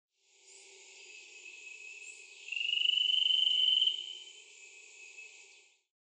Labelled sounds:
Trilling Gnatwren (Ramphocaenus melanurus)
- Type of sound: call
- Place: Mozeskreek area, W Suriname, Suriname
- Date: 2014-03-11 10:30